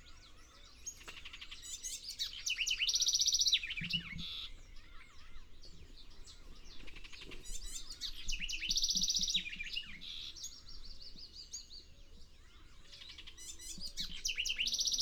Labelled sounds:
House Wren (Troglodytes aedon)